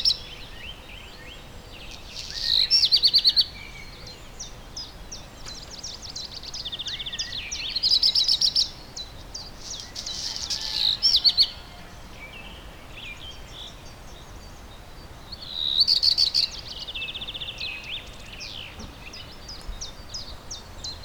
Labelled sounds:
Black Redstart (Phoenicurus ochruros)
- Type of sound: song